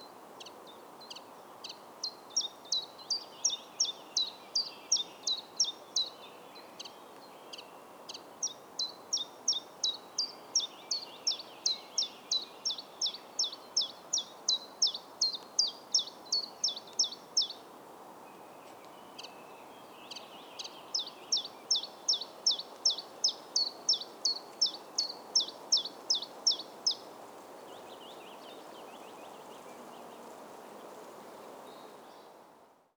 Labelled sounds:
Common Chiffchaff (Phylloscopus collybita)
- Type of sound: song